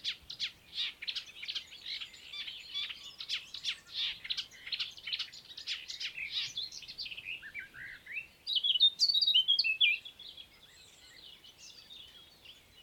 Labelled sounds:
Marsh Warbler (Acrocephalus palustris)
- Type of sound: song